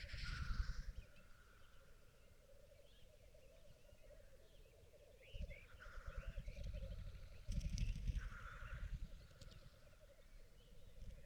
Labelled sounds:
Black Grouse (Lyrurus tetrix)